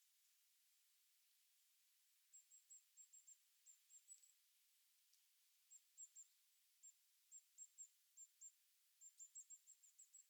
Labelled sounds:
Common Firecrest (Regulus ignicapilla)